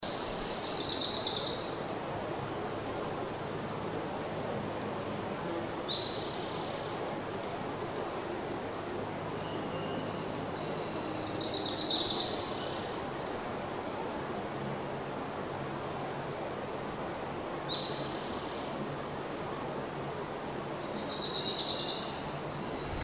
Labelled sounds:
Wilson's Warbler (Cardellina pusilla)
- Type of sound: song
- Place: Camano Island, Island County, Washington, United States
- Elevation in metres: 70
- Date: 2018-06-24 16:30
- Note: this was a male - see with black cap